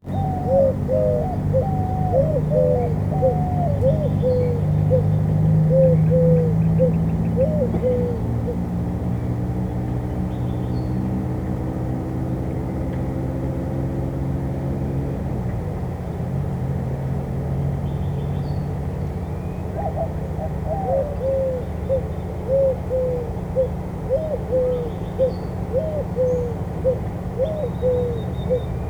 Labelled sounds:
Eurasian Collared Dove (Streptopelia decaocto)
- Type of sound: song
- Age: adult
- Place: Localidad Reserva Estatal El Palmar--Santuario de los Flamencos, Mexico
- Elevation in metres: 0
- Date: 2024-02-10 08:00